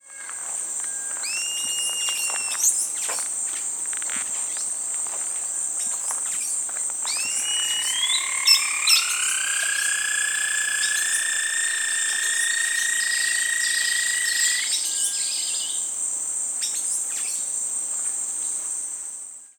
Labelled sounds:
Cinnamon-rumped Foliage-gleaner (Philydor pyrrhodes)
- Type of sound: song
- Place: Montsinéry-Tonnegrande, Rivière des Cascades, French Guiana
- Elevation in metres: 10
- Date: 2020-08-31 17:30